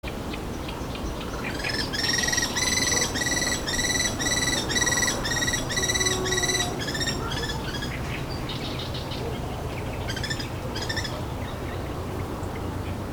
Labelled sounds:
Amur Falcon (Falco amurensis)
- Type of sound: call
- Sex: female
- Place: Sibirtsevo, Chernigovskiy rayon, Primorskiy kray, Russian Federation
- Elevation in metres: 70
- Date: 2015-05-25 17:00